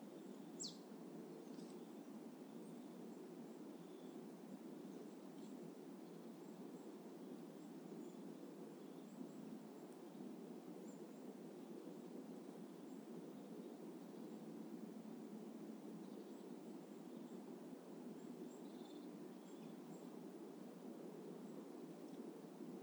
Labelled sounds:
Marsh Tit (Poecile palustris)
- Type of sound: call
- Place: Bobingen / Schwettinger -in Bayern, Germany
- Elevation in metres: 516
- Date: 2018-11-20